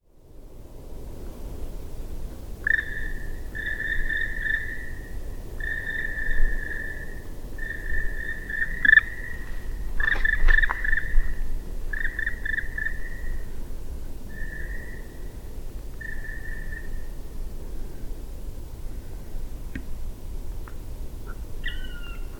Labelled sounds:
Black Woodpecker (Dryocopus martius)
- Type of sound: call, flight call
- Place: Nåsten, Uppland, Sweden
- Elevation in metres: 40
- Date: 2022-12-03 13:20